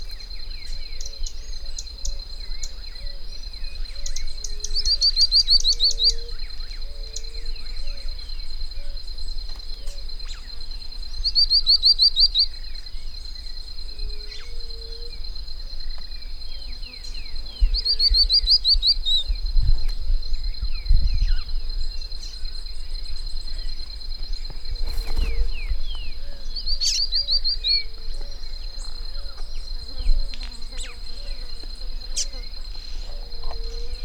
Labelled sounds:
Tropical Gnatcatcher (Polioptila plumbea)
- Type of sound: song